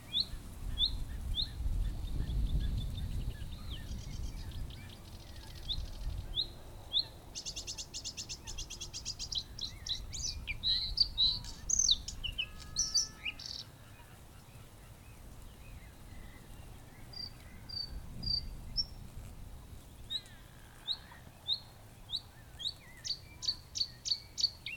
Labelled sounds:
Bluethroat (Luscinia svecica)
- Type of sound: song